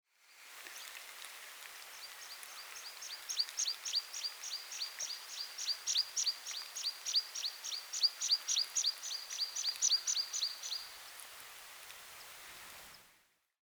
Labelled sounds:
Water Pipit (Anthus spinoletta)
- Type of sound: song
- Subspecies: blakistoni
- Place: Rachmanovskiy lake, Altai, Kazakhstan
- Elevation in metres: 2230
- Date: 2013-07-02 15:40
- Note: Unfinished song strophe